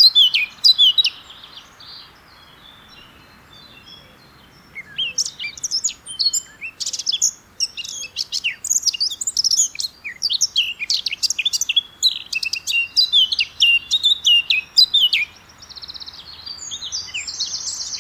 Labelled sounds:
Eurasian Blackcap (Sylvia atricapilla)
- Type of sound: song